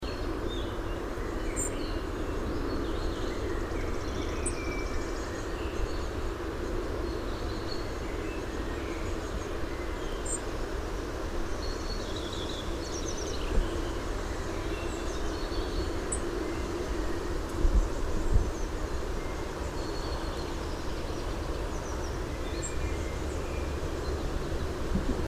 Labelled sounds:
European Robin (Erithacus rubecula)
- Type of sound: call
- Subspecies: rubecula
- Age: nestling
- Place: Rez. Jabłona, Poland
- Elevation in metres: 90
- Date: 2011-07-11 14:30
- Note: Independent fledgling